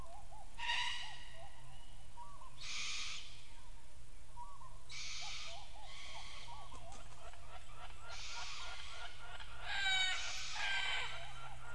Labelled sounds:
Red-tailed Black Cockatoo (Calyptorhynchus banksii)
- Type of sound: call
- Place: K08, Kakadu, West Arnhem Shire, Northern Territory, Australia
- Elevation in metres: 40
- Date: 2018-05-03 06:50